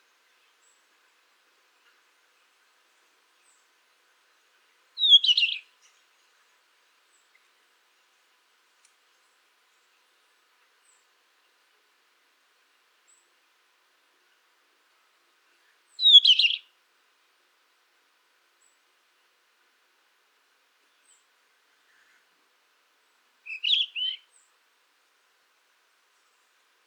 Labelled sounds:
Yellow-rumped Flycatcher (Ficedula zanthopygia)
- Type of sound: song